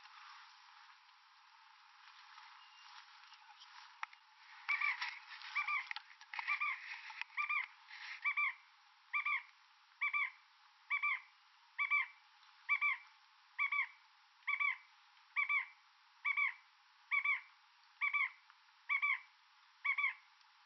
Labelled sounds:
Unicolored Tapaculo (Scytalopus unicolor)
- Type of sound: song